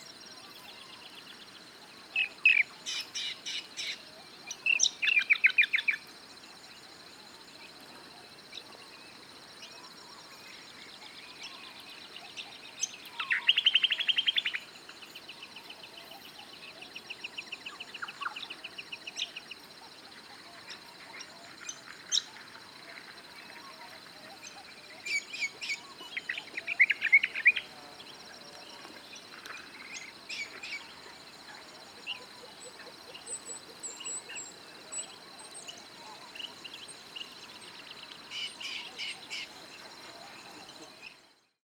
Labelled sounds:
Brown Honeyeater (Lichmera indistincta)
- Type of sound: song